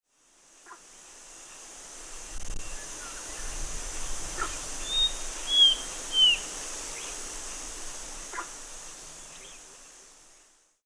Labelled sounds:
Black-winged Cuckooshrike (Lalage melaschistos)
- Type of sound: song
- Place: Lo Xo pass, Vietnam
- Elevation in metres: 1600